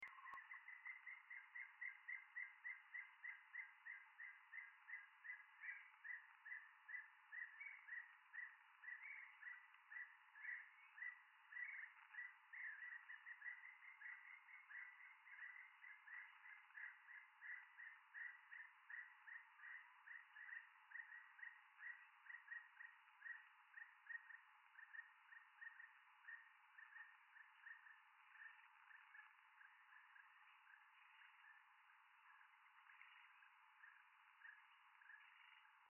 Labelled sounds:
Lesser Ground Cuckoo (Morococcyx erythropygus)
- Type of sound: call, song
- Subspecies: mexicanus
- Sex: male
- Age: adult
- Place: Rancho Tierra Colorada, Mexico
- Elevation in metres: 800
- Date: 2021-09-21 09:00